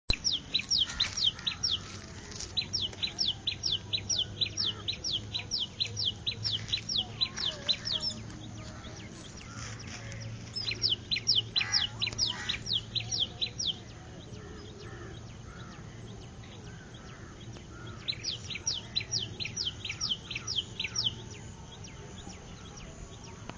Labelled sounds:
Common Tailorbird (Orthotomus sutorius)
- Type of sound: call
- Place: Thiruvananthapuram, Thiruvananthapuram, Kerala, India
- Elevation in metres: 20
- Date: 2014-09-09 07:00